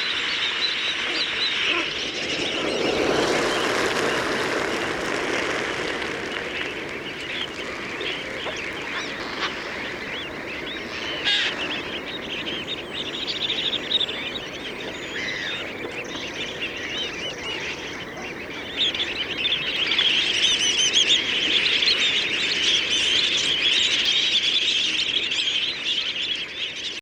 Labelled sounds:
Dunlin (Calidris alpina)
- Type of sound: call